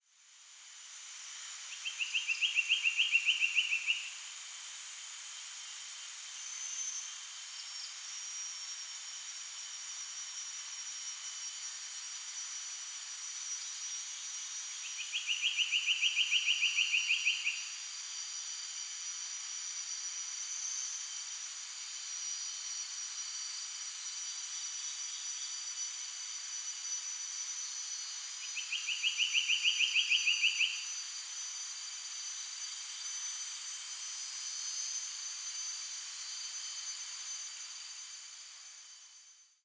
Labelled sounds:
Large Woodshrike (Tephrodornis virgatus)
- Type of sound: song
- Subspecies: fretensis
- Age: adult
- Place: Panti Bird Sanctuary, Johor, Malaysia
- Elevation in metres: 10
- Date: 2022-05-15 10:00